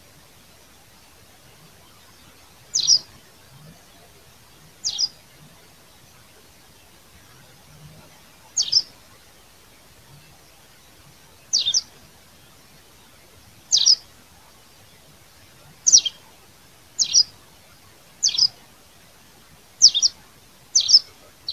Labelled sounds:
White Wagtail (Motacilla alba)
- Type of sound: song